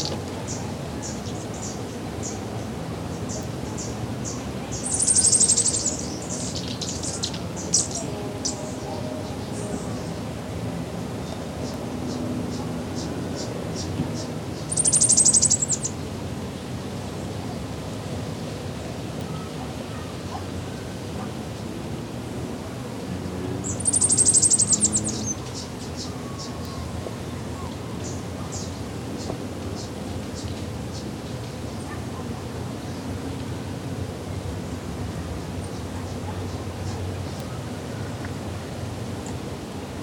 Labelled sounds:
Rusty Flowerpiercer (Diglossa sittoides)
- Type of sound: song